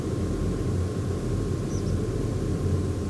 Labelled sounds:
Tree Pipit (Anthus trivialis)
- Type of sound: nocturnal flight call
- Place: Mirecourt, Vosges, Grand Est, France
- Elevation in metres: 280
- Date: 2020-08-27 04:30